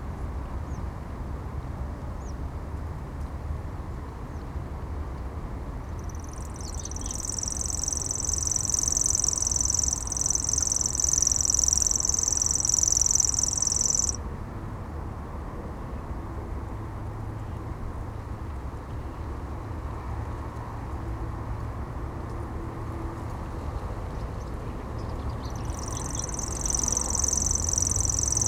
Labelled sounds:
Common Grasshopper Warbler (Locustella naevia)
- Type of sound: song